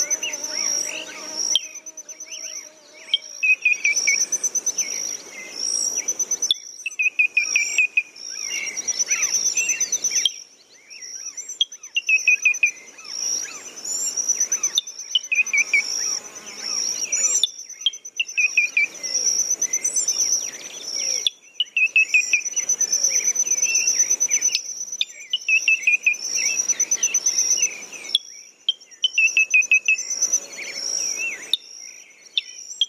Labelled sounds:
Grey-breasted Crake (Laterallus exilis)